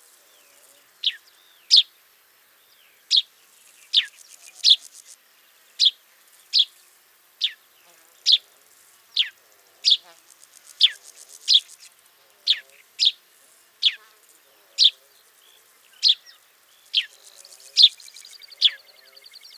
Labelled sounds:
Eurasian Tree Sparrow (Passer montanus)
- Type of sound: call